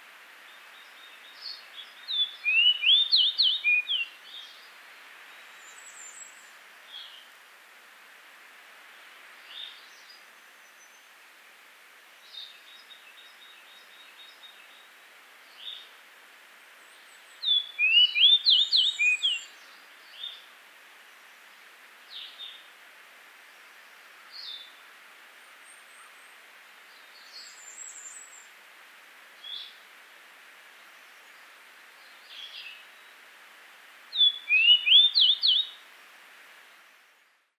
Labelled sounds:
Red Fox Sparrow (Passerella iliaca)
- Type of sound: song